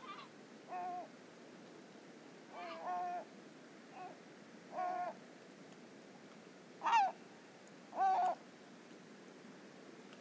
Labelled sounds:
Great Black-backed Gull (Larus marinus)
- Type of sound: flight call